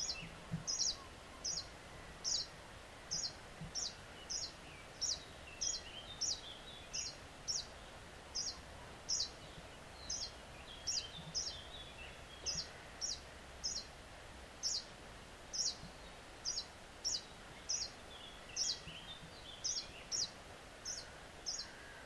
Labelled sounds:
Greenish Warbler (Phylloscopus trochiloides)